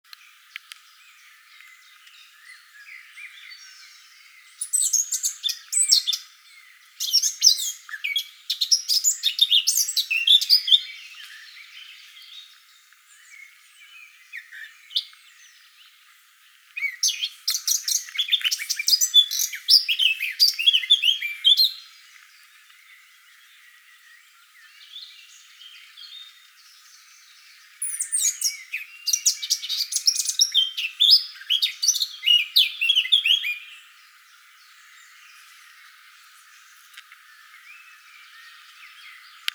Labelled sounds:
Garden Warbler (Sylvia borin)
- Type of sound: song
- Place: Bavaria (near Herrsching am Ammersee), Oberbayern, Bayern, Germany
- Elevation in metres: 550
- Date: 2017-05-28 13:00